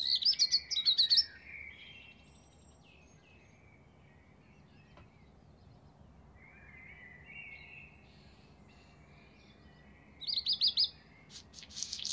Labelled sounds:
Black Redstart (Phoenicurus ochruros)
- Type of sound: song